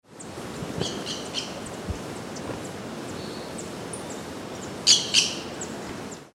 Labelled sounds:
Green-cheeked Parakeet (Pyrrhura molinae)
- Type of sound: flight call
- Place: Jujuy: PN Calilegua: Aguas Negras, Argentina
- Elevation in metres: 600
- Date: 2000-02-08 18:30
- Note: Tape ref. (A 614)